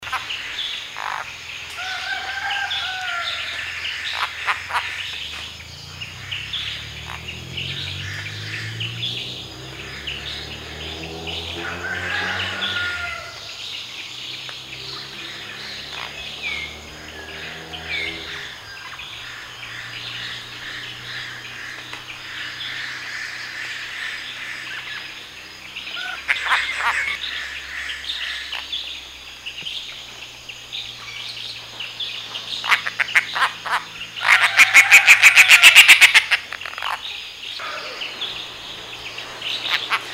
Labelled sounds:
Broad-billed Roller (Eurystomus glaucurus)
- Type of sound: call
- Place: Ankarafantsika National Park, Mahajanga Province, Madagascar
- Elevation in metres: 180
- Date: 2013-12-04 10:00